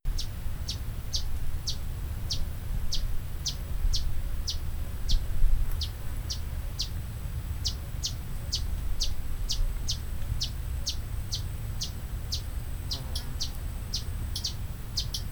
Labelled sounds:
Common Tody-Flycatcher (Todirostrum cinereum)
- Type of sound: song
- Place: Finca Bayano (La Jagua Marsh), Panama
- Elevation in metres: 0
- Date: 2018-01-12 10:10
- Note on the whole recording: At least four tody-flycatchers foraging and singing in head-high brush, about 3 m from me. Many single-element songs, plus trilling songs at 0:17 and 1:02